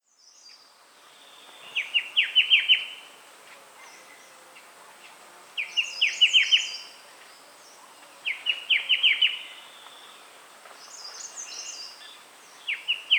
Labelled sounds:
Blyth's Shrike-babbler (Pteruthius aeralatus)
- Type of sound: song
- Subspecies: aeralatus
- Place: Doi Lang West Slope, Doi Pha Hom Pok National Park, Fang, Chiang Mai, Thailand
- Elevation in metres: 1700
- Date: 2019-02-24 09:58